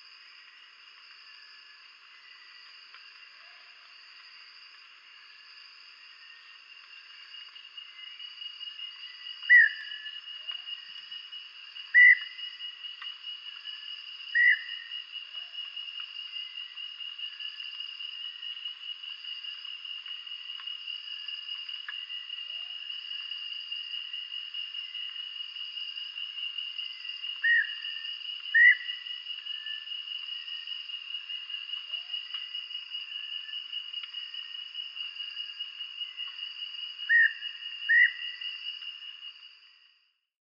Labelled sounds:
White-fronted Manakin (Lepidothrix serena)
- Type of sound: call